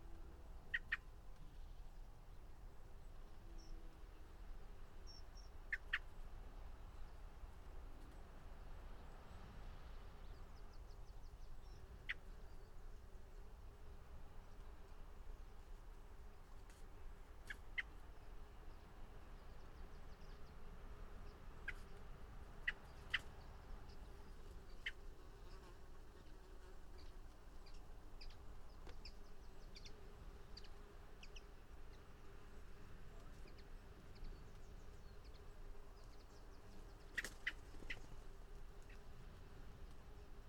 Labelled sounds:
Common Blackbird (Turdus merula)
- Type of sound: call